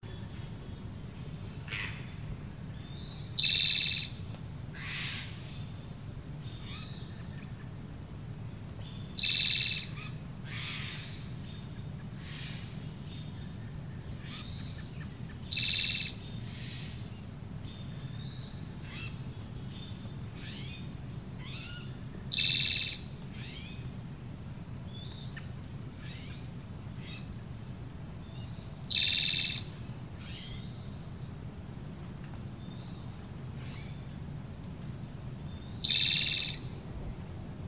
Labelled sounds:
Spotted Towhee (Pipilo maculatus)
- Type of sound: song
- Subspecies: oregonus
- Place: Vashon, King County, Washington, United States
- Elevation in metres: 70
- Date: 2018-07-25 07:30